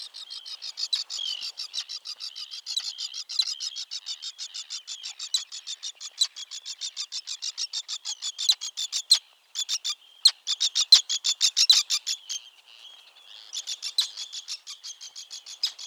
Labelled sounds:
Arctic Tern (Sterna paradisaea)
- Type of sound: call
- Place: Skagafjörður, Northwestern Region, Iceland
- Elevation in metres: 10
- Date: 2018-07-26 10:00